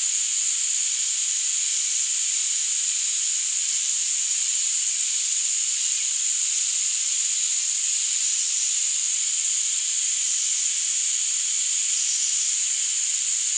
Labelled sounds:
Siberian Thrush (Geokichla sibirica)
- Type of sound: call